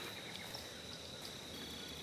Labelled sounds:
Green Kingfisher (Chloroceryle americana)
- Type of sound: call
- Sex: female
- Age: adult
- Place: Caturaí-Goiás Rio dos peixes, Brazil
- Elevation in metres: 700
- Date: 2023-05-09 7:16
- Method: in the hand